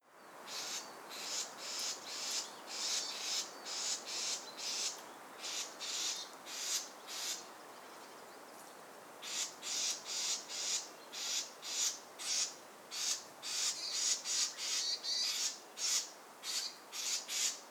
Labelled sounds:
Krüper's Nuthatch (Sitta krueperi)
- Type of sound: alarm call
- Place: Pozantı, Adana, Turkey
- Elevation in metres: 1700
- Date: 2020-12-17 12:50
- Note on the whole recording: Alarming at my microphone, alongside a Coal Tit. High-pass filtered (1000Hz, 6dB). d-100 + em172 stereo clippy